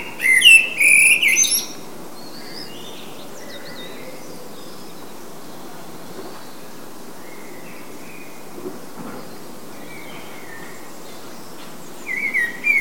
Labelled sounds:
Common Blackbird (Turdus merula)
- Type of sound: song